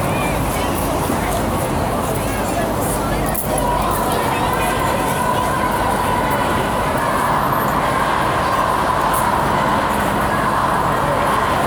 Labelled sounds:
Silver Gull (Chroicocephalus novaehollandiae)
- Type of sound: call